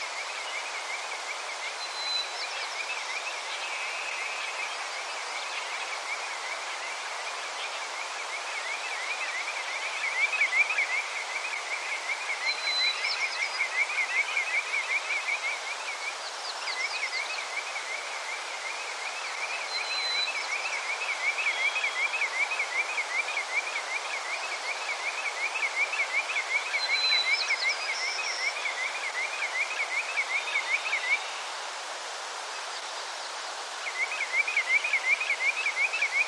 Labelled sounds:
Greater Yellowlegs (Tringa melanoleuca)
- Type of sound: song